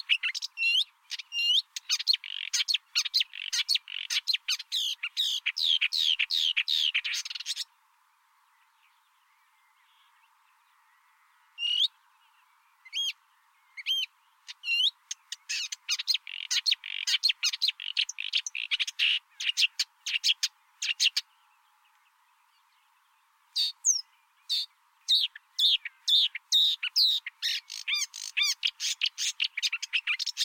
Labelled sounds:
Marsh Warbler (Acrocephalus palustris)
- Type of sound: song